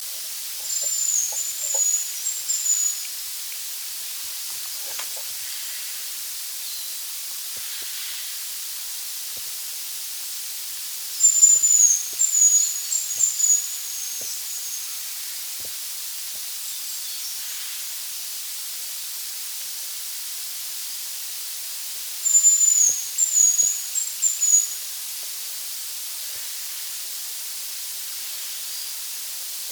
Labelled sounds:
Hazel Grouse (Tetrastes bonasia)
- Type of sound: song
- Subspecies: styriacus
- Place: Garmisch-Partenkirchen (near Krün), Oberbayern, Bayern, Germany
- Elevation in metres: 1300
- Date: 2017-08-25 08:30
- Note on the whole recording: song of two birds within rather close distance, one closer to the microphone